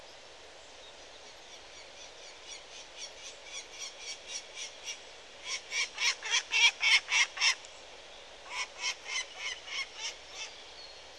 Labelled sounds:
Peregrine Falcon (Falco peregrinus)
- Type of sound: flight call
- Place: Gmina Szczawnica (near Szczawnica), nowotarski, małopolskie, Poland
- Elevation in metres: 550
- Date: 2018-05-28 08:00